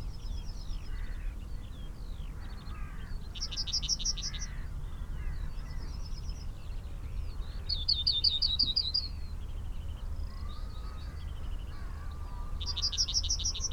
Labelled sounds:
Yellowhammer (Emberiza citrinella)